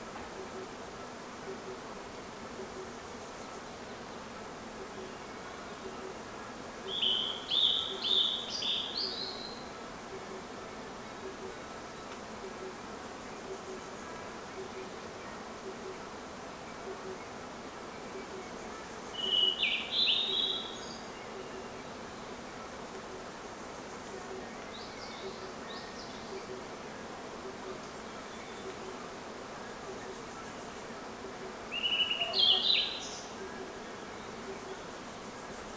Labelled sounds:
Yellow-rumped Flycatcher (Ficedula zanthopygia)
- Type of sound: song